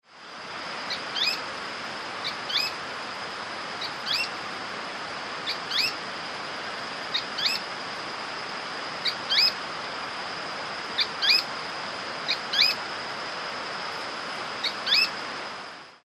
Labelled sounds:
Azara's Spinetail (Synallaxis azarae)
- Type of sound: song
- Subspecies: media
- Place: Finca El Cristal, Cajanuma, Loja, Ecuador
- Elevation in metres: 2000
- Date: 2017-05-17 08:00